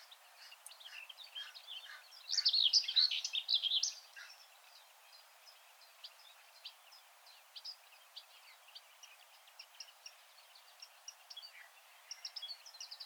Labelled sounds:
Common Whitethroat (Curruca communis)